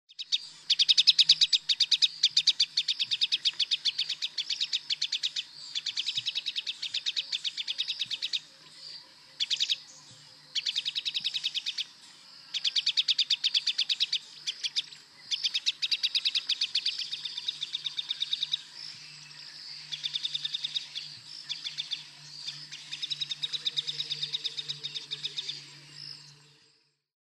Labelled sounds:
Marico Sunbird (Cinnyris mariquensis)
- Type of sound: call
- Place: Cheetah Inn area, Hoedspruit, Limpopo, South Africa
- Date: 2013-02-13 16:00